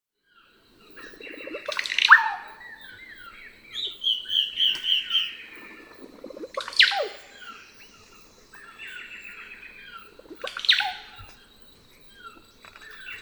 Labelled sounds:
Russet-backed Oropendola (Psarocolius angustifrons)
- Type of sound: Song, flight call
- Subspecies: angustifrons
- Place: Wildsumaco, 5km NW Guagua Sumaco, Napo, Ecuador
- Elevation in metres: 1450
- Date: 2011-02-04 9:30